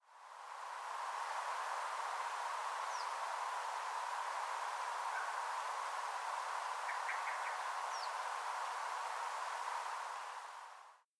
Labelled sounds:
Common Reed Bunting (Emberiza schoeniclus)
- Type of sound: nocturnal flight call
- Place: Stockholm, Stockholm Municipality, Stockholms län, Sweden
- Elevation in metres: 40
- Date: 2020-10-10 04:00